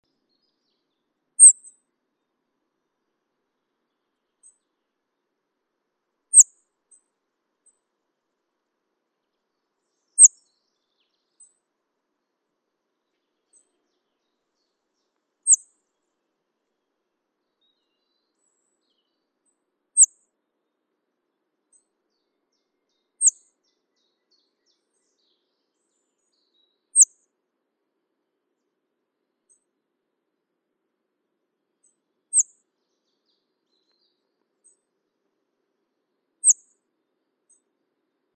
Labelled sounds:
Rock Bunting (Emberiza cia)
- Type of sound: alarm call
- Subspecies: cia
- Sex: male
- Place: Bükki Nemzeti Park, Hungary
- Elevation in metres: 600
- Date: 2019-04-17 13:00